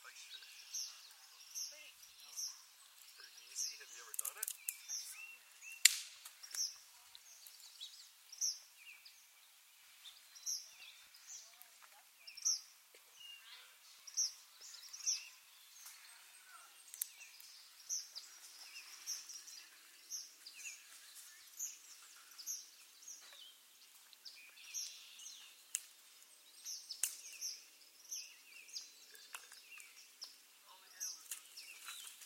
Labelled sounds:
Eastern Kingbird (Tyrannus tyrannus)